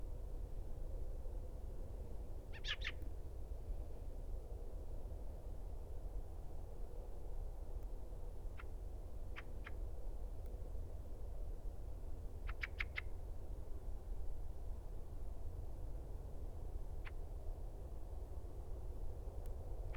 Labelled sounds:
Fieldfare (Turdus pilaris)
- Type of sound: alarm call, call
- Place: Ryedale District (near West Heslerton), North Yorkshire, England, United Kingdom
- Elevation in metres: 170
- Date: 2016-01-18 08:22